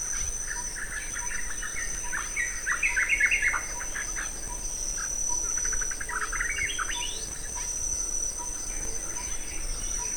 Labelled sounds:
Western Nicator (Nicator chloris)
- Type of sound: song